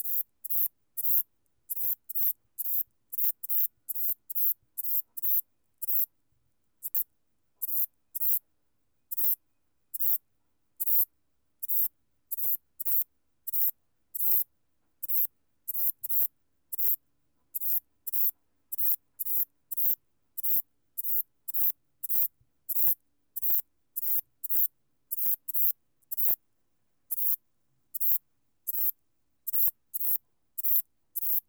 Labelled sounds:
Ephippiger diurnus
- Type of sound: calling song